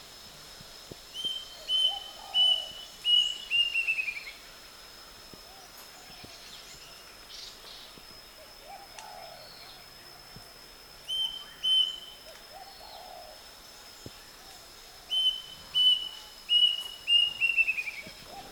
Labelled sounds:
Plaintive Cuckoo (Cacomantis merulinus)
- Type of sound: song